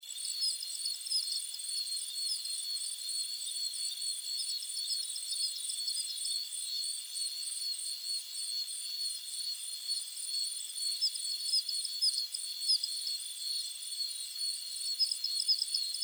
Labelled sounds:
Standard-winged Nightjar (Caprimulgus longipennis)
- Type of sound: call, song
- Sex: female, male
- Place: Bugungu Airstrip, Murchinson Falls National Park, Uganda
- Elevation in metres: 750
- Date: 2015-03-10 21:11
- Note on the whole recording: One male in display flight also presumably calling from the ground with two or three females nearby. Habitat: wooded grassland, dry woodland